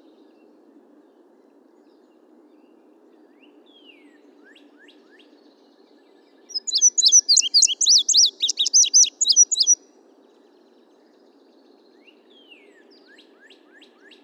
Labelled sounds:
Indigo Bunting (Passerina cyanea)
- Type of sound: song